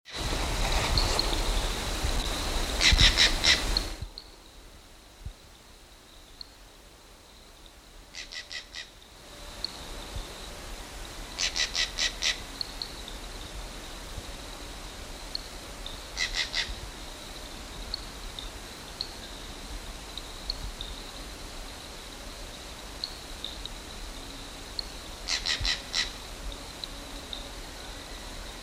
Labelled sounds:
Inca Jay (Cyanocorax yncas)
- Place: Área La Ceja/Toche, Colombia
- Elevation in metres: 2800
- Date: 1998-06-08